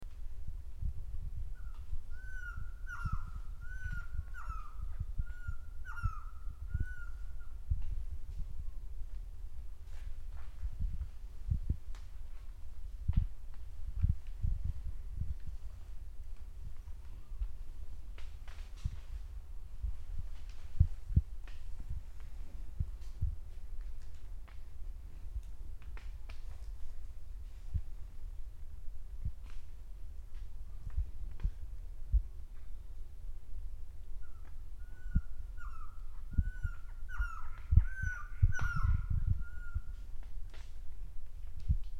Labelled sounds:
White-tipped Quetzal (Pharomachrus fulgidus)
- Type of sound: song
- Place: Sierra Nevada de Santa Marta, Magdalena, Colombia
- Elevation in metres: 1600
- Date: 2008-01-30 10:15
- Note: Bird(s) not seen, this time. Almost haunting, as they call it